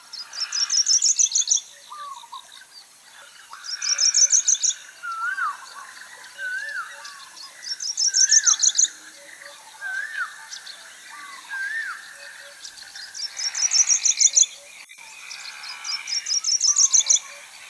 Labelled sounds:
Grey-breasted Prinia (Prinia hodgsonii)
- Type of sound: song
- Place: Tambon Bang Phra, Amphoe Si Racha, Chang Wat Chon Buri, Thailand
- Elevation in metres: 60
- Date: 2021-01-09 09:30